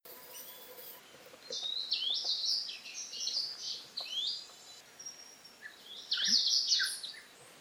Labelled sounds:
Forest Elaenia (Myiopagis gaimardii)
- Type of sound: song
- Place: Sinop, Cascalheiras - Mato Grosso, Brazil
- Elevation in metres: 340
- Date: 2022-09-18 9:43
- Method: in the hand